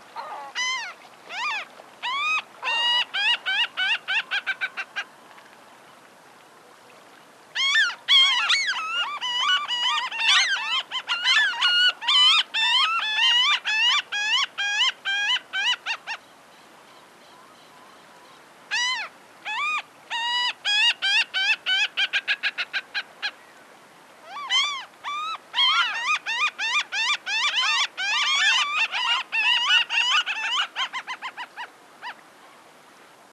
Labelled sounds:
Franklin's Gull (Leucophaeus pipixcan)
- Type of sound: call